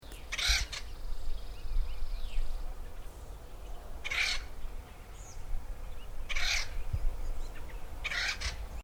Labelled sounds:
Acorn Woodpecker (Melanerpes formicivorus)
- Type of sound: song
- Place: Municipio de Galeana, Nuevo Leon, Mexico
- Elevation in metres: 2400
- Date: 2006-06-11 7:20